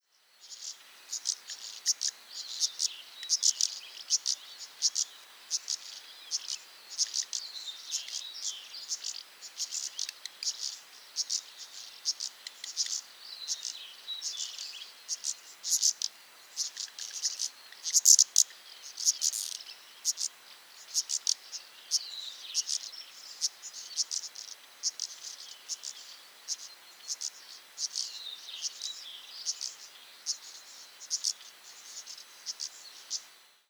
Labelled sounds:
Black Redstart (Phoenicurus ochruros)
- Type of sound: begging call
- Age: juvenile
- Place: Käravete, Järva Parish, Järva maakond, Estonia
- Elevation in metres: 100
- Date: 2021-06-26 08:00
- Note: Juvenile begging for food. HPF NR